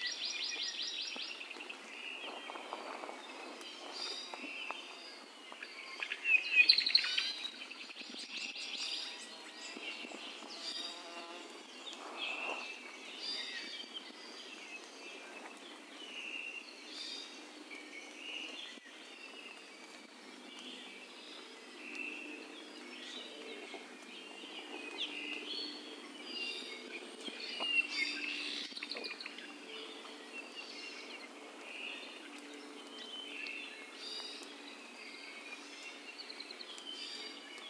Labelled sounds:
Apapane (Himatione sanguinea)
- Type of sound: song